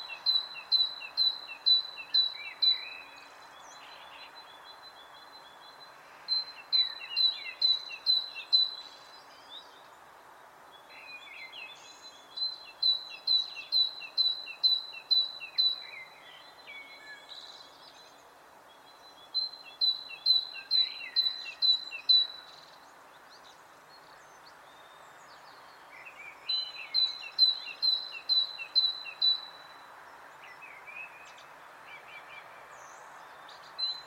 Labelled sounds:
Great Tit (Parus major)